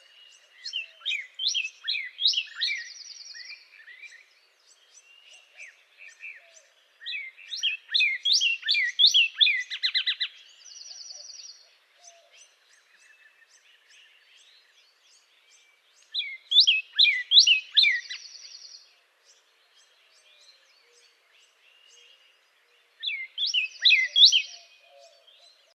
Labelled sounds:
Northern Cardinal (Cardinalis cardinalis)
- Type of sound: song